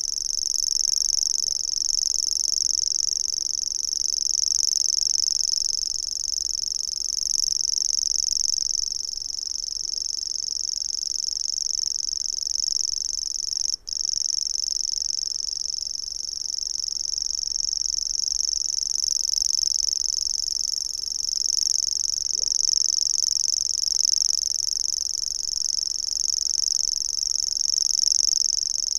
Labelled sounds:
Common Grasshopper Warbler (Locustella naevia)
- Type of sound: song